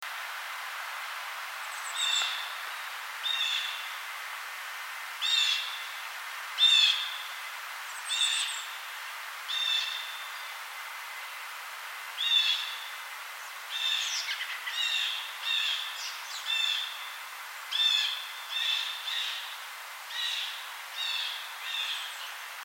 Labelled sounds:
Blue Jay (Cyanocitta cristata)
- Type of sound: call
- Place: Tredyffrin Township (near Wayne), Chester County, Pennsylvania, United States
- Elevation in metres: 50
- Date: 2019-11-21 09:35